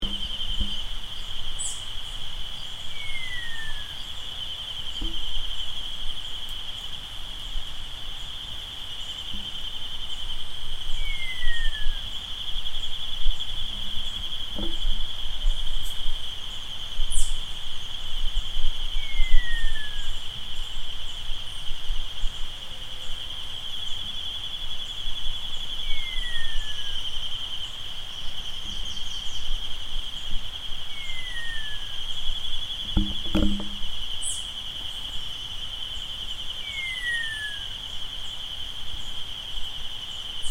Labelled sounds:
Black-winged Saltator (Saltator atripennis)
- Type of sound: song
- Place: Andes, Heliconia, Antioquia, Colombia
- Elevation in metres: 1900
- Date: 2017-07-02 07:00
- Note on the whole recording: Male foraging at understory different from the individual on XC494289. In this case from a different perch. first cut